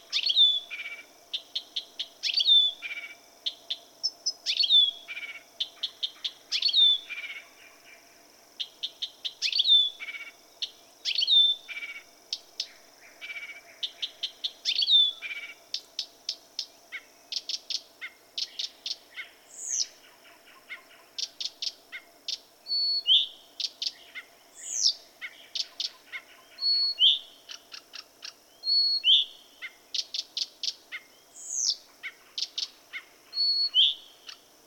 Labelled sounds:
Blyth's Reed Warbler (Acrocephalus dumetorum)